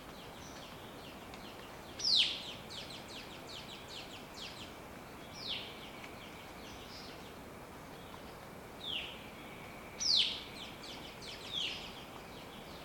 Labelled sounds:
White-capped Tanager (Sericossypha albocristata)